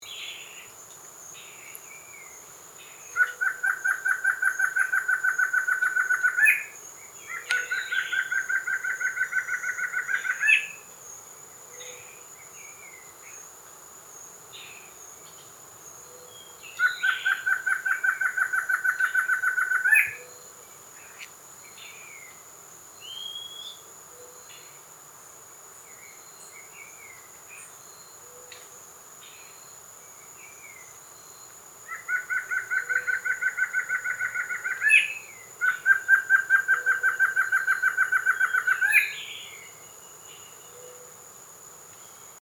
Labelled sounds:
Black-crowned Antshrike (Thamnophilus atrinucha)
- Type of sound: song
- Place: Colibri Trail, Rio Ayampe Reserve, Manabí Province, Ecuador
- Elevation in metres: 30
- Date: 2022-02-24 09:00
- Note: About 10m away in tropical forest